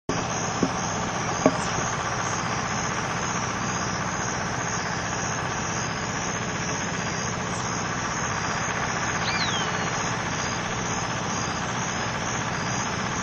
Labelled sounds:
Roadside Hawk (Rupornis magnirostris)
- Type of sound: call
- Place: Yumbo, Valle Del Cauca, Colombia
- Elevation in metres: 1600
- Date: 2014-05-21 15:30